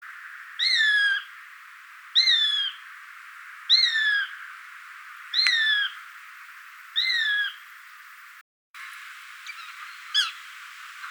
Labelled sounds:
Eurasian Sparrowhawk (Accipiter nisus)
- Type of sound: begging call, call
- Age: juvenile
- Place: Mława (near Mlawa), Mława County, Masovian Voivodeship, Poland
- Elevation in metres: 140
- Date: 2013-07-24 17:30
- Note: Same birds (XC143334)